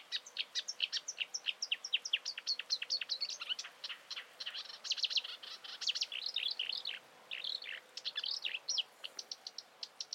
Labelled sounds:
Marsh Warbler (Acrocephalus palustris)
- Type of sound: song